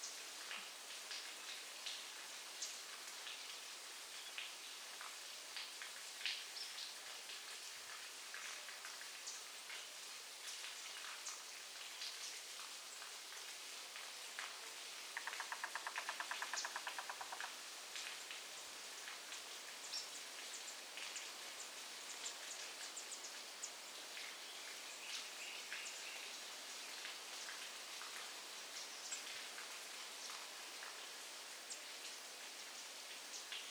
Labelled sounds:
Yellow-billed Cuckoo (Coccyzus americanus)
- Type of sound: call